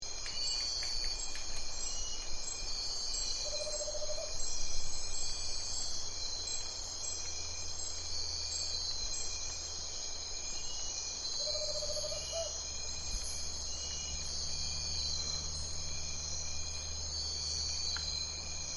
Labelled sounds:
Tropical Screech Owl (Megascops choliba)
- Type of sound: song
- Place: Yachana Reserve, Napo, Ecuador
- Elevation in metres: 355
- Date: 2011-03-01 05:28